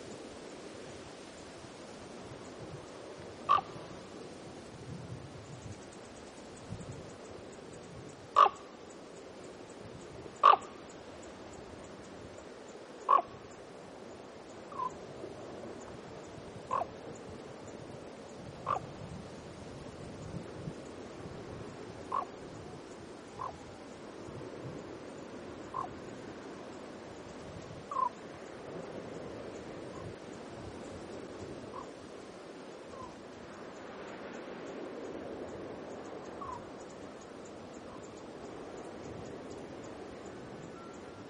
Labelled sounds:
Northern Raven (Corvus corax)
- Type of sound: call